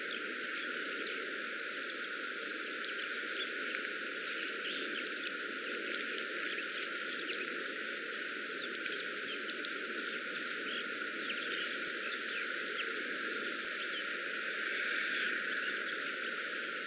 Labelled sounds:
Corn Bunting (Emberiza calandra)
- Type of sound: call, flight call
- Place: Kortrijk, West-Vlaanderen, Vlaanderen, Belgium
- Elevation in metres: 50
- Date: 2017-10-20 10:00
- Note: Bunting-like bird taking off with several 'plett' calls , ortolan bunting? I cannot find any bunting's "plett" call beside one Creztschmar's bunting. Any help very welcome!